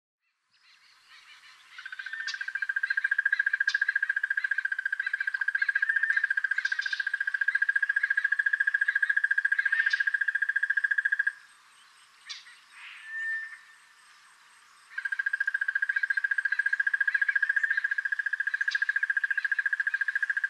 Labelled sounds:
Crested Barbet (Trachyphonus vaillantii)
- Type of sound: song
- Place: Mahango Game reserve, Namibia
- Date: 2016-11-19 9:00